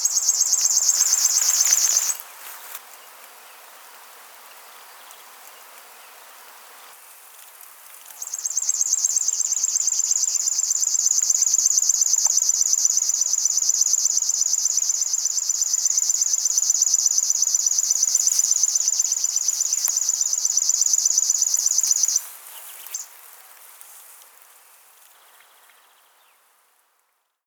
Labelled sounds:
River Warbler (Locustella fluviatilis)
- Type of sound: song